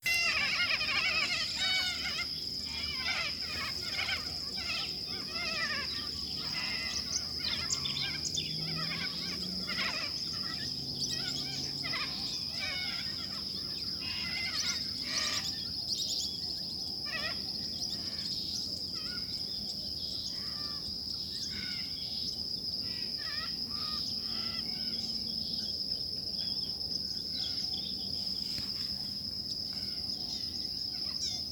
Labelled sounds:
Little Corella (Cacatua sanguinea)
- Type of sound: song
- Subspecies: sanguinea
- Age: adult
- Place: Leanyer, City of Darwin, Northern Territory, Australia
- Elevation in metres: 10
- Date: 2021-11-13 06:44